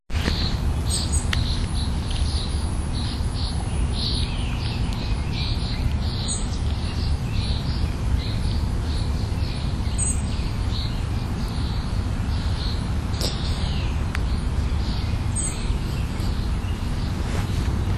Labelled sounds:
Northern Rough-winged Swallow (Stelgidopteryx serripennis)
- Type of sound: flight call
- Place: My Old Yard, Ossining, New York, United States
- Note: Passing flock. Undated, Spring/summer. Initially identified as Sturnus vulgaris, probably because of confusion with their short juvenile calls